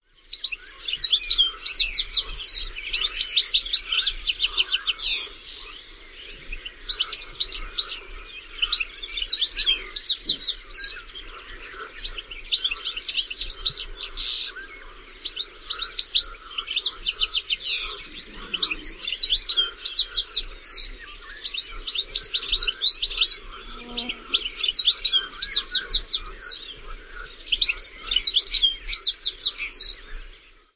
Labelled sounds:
European Goldfinch (Carduelis carduelis)
- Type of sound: song
- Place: Białowieża, Podlaskie Voivodeship, Poland
- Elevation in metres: 150
- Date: 2011-04-22 07:00